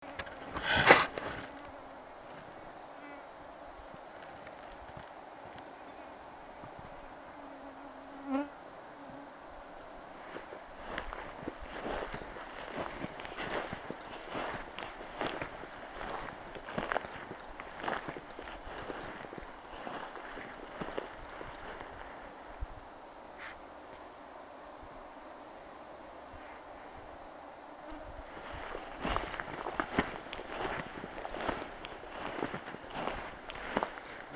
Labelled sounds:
Brambling (Fringilla montifringilla)
- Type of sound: alarm call
- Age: adult
- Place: Momskiy Natsional'nyy Ulus, Sakha Republic, Russian Federation
- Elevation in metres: 750
- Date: 2021-07-07 07:00